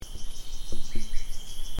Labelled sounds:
Whiskered Wren (Pheugopedius mystacalis)
- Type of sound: song
- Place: Andes, Heliconia, Antioquia, Colombia
- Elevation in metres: 1900
- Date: 2017-07-02 09:30
- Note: Maybe same male as XC494332, but 10 minutes later